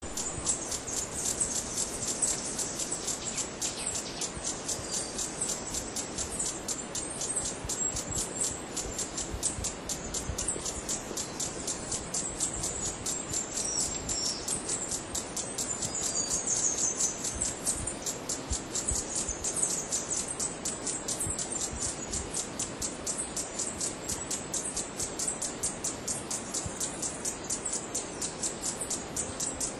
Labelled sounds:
Speckled Hummingbird (Adelomyia melanogenys)
- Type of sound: call
- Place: Suiza, Manu Road, Peru
- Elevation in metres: 2120
- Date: 2006-04-29 7:30